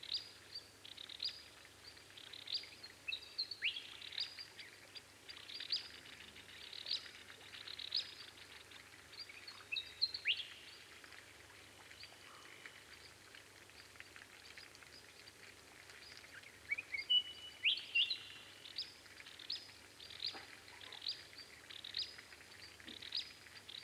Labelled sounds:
Black-fronted Dotterel (Elseyornis melanops)
- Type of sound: call